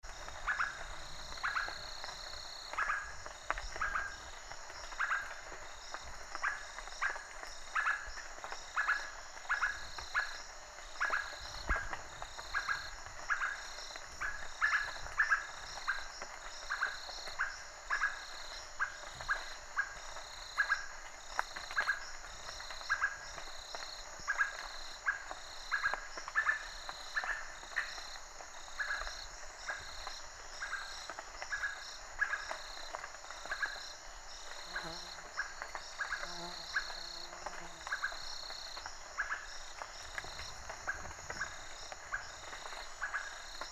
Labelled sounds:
Plumbeous Antbird (Myrmelastes hyperythrus)
- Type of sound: call
- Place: Explorer's Inn Tambopata, Madre de Dios, Peru
- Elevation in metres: 220
- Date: 2011-01-02 11:00
- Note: Did not see the bird. It was calling from the trees I think. See ID forum, Identified by Dan lane